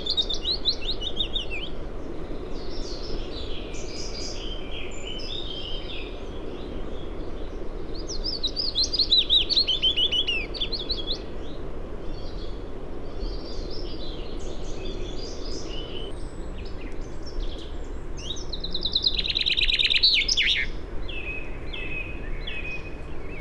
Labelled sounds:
Willow Warbler (Phylloscopus trochilus)
- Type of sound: song